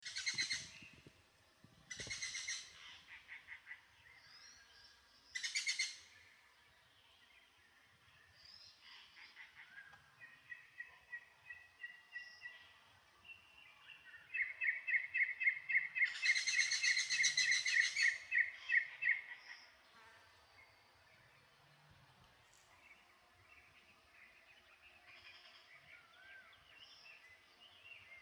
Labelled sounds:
Chestnut-winged Cuckoo (Clamator coromandus)
- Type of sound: call
- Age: adult
- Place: Haiwan Forest Park, Fengxian, Shanghai, China
- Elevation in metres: 0
- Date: 2021-05-30 09:56
- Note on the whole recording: BY TASCAM 70D& NTG-3